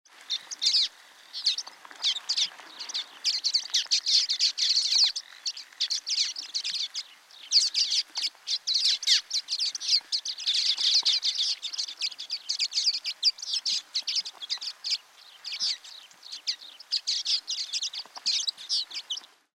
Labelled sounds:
Common Waxbill (Estrilda astrild)
- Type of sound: call
- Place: Plains around Chelinda, Nyika NP, Malawi
- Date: 2017-12-11 07:45